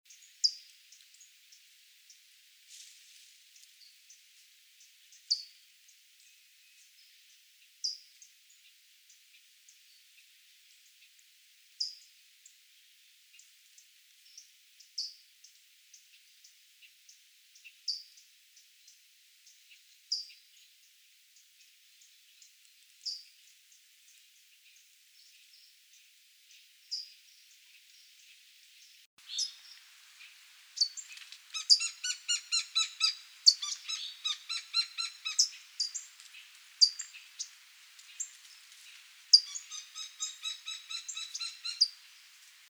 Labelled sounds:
California Towhee (Melozone crissalis)
- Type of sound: call
- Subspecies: albigula
- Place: Rio El Aguajo, near San Antonio de la Sierra, Baja Sur, Mexico
- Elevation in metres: 800
- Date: 2019-02-21 07:57
- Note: interval shortened at 0:29